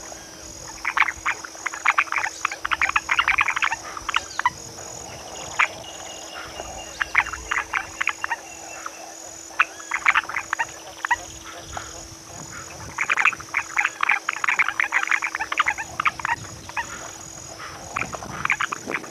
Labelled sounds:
Azure Gallinule (Porphyrio flavirostris)
- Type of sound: call